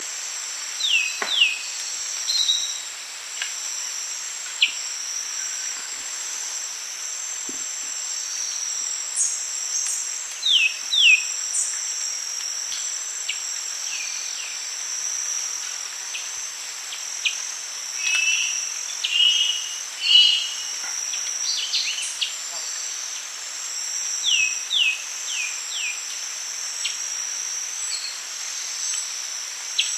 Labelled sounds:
Pygmy Antwren (Myrmotherula brachyura)
- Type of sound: call
- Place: Roura, Beauséjour, French Guiana
- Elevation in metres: 110
- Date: 2019-01-13 10:00